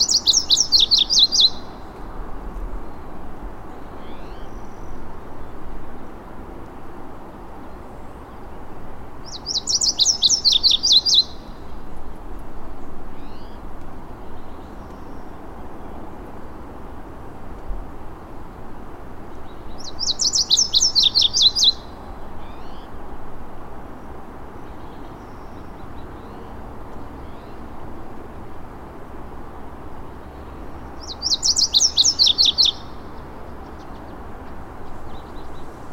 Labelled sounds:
Indigo Bunting (Passerina cyanea)
- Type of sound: song